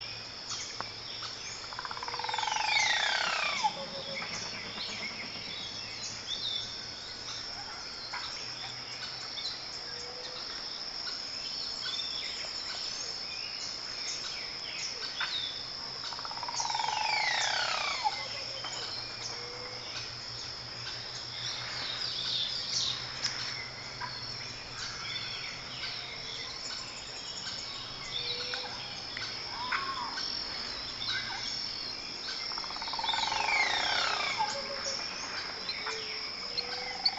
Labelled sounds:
Crested Oropendola (Psarocolius decumanus)
- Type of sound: song
- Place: La Soledad Tunnel, 20 km NW Barinitas, Barinas, Venezuela
- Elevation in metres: 1700
- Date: 2011-03-02